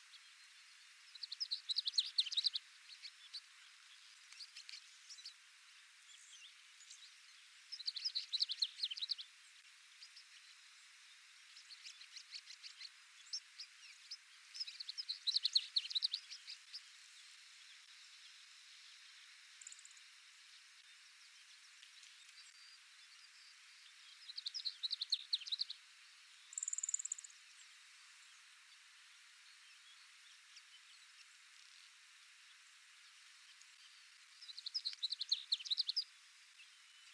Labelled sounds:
Bell's Sparrow (Artemisiospiza belli)
- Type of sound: call, song
- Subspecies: belli
- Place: Lake Hodges, San Diego, California, United States
- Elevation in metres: 100
- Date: 1997-03-29
- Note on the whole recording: some rather soft song or subsong; also ticks and tick series